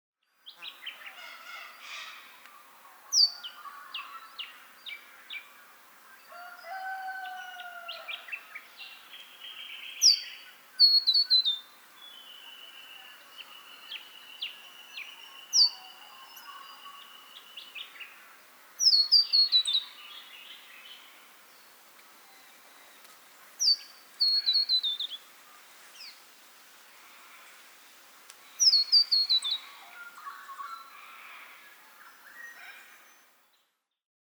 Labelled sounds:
Scarlet Myzomela (Myzomela sanguinolenta)
- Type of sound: song
- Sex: male
- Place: Goldie, Macedon Ranges Shire, Victoria, Australia
- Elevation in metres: 550
- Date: 2020-11-13 08:10
- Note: At flowering mistletoe. Stationed here for weeks now. Part of an unusual Victorian influx